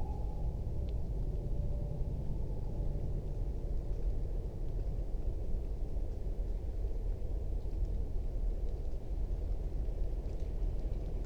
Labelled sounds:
Tawny Owl (Strix aluco)
- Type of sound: song